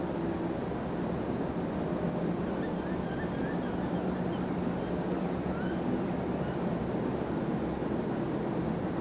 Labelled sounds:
Black-tailed Godwit (Limosa limosa)
- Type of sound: nocturnal flight call
- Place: Dunkerque, Nord, Hauts-de-France, France
- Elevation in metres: 10
- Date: 2021-03-26 02:20